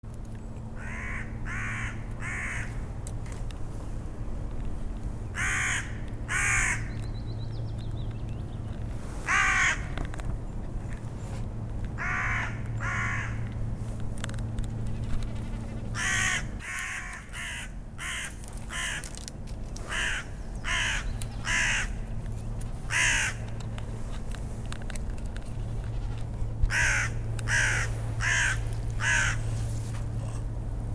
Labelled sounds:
Hooded Crow (Corvus cornix)
- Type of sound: alarm call
- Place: Noyabrsk, Gorod Noyabr'sk, Yamalo-Nenetskiy, Russian Federation
- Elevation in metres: 90
- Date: 2018-06-04 07:00